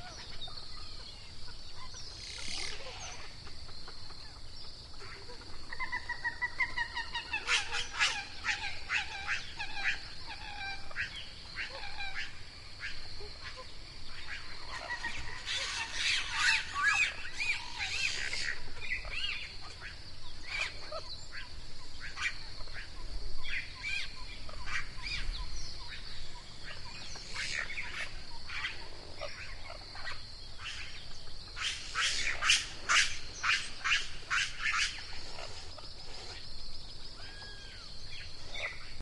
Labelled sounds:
Red-rumped Cacique (Cacicus haemorrhous)